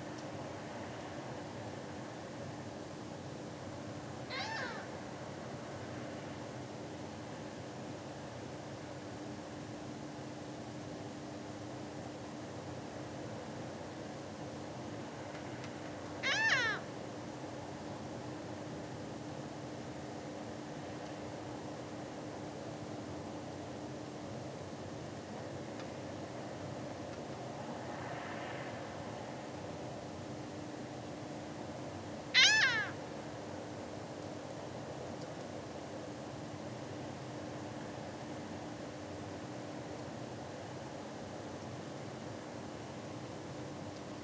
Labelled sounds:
Mediterranean Gull (Ichthyaetus melanocephalus)
- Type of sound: nocturnal flight call